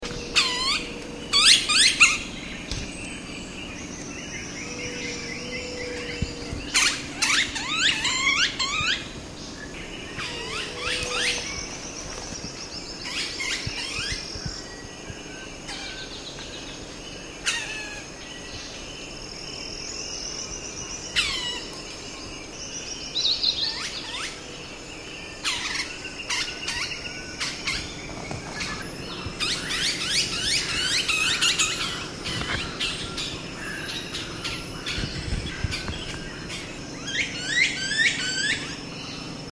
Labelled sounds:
Northern Barred Woodcreeper (Dendrocolaptes sanctithomae)
- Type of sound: song
- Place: Pipeline Road, Colon, Panama
- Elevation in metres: 100
- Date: 2008-03-02 06:30
- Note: A pair responding to my poor imitation (edited out)